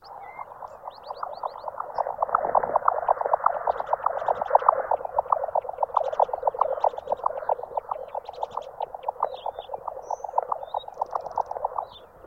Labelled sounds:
Jack Snipe (Lymnocryptes minimus)
- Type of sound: song
- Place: Piesjänkä, Utsjoki, Lapland, Finland
- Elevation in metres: 340
- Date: 2012-06-04 07:00